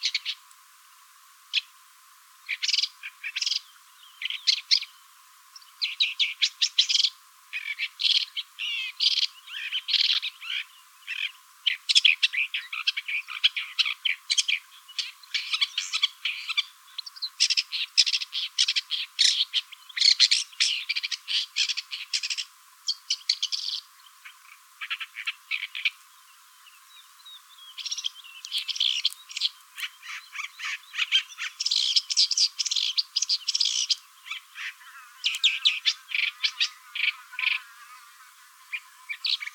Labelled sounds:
Woodchat Shrike (Lanius senator)
- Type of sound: song